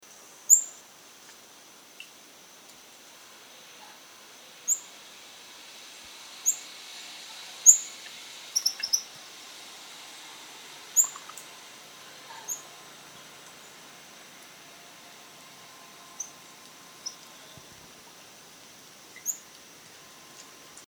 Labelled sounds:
Mangrove Sunbird (Anthreptes gabonicus)
- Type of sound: call
- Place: Amanzule River, Ghana
- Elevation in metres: 0
- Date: 2016-04-08